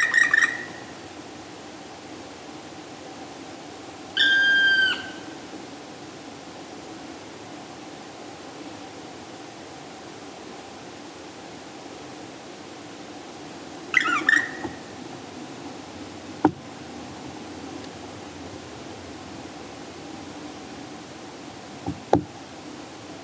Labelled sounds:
Black Woodpecker (Dryocopus martius)
- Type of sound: drumming